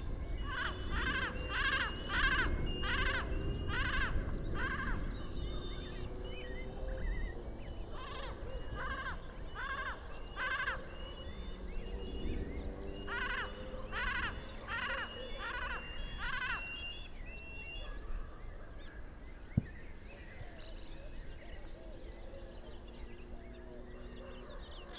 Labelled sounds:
Yellow-headed Amazon (Amazona oratrix)
- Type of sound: call